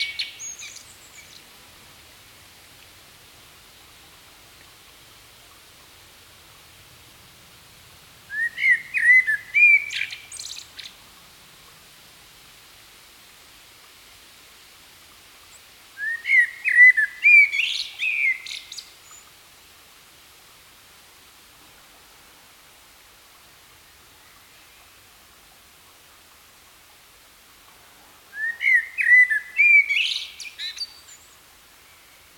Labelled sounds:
Common Blackbird (Turdus merula)
- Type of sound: song